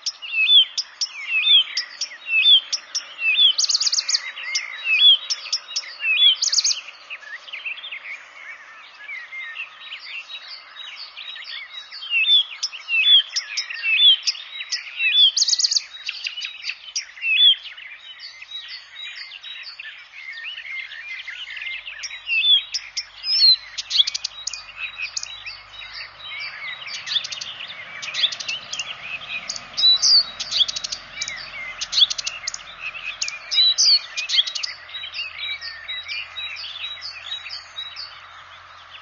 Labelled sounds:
Blyth's Reed Warbler (Acrocephalus dumetorum)